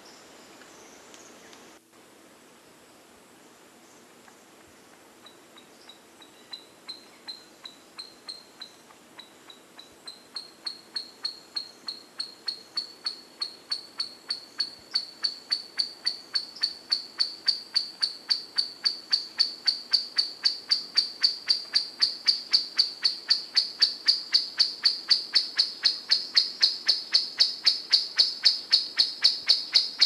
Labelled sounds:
Plain-winged Woodcreeper (Dendrocincla turdina)
- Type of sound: song